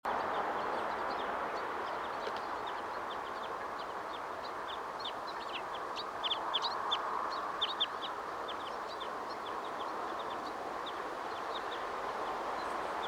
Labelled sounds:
Red Crossbill (Loxia curvirostra)
- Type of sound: call, flight call
- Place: Sgeith Chùrr, Highland, Scotland, United Kingdom
- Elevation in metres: 220
- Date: 2020-07-10 18:00
- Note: Flock of N6 Common Crossbills flying overhead